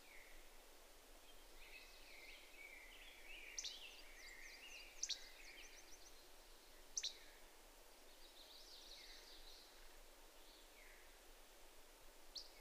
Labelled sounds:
Least Flycatcher (Empidonax minimus)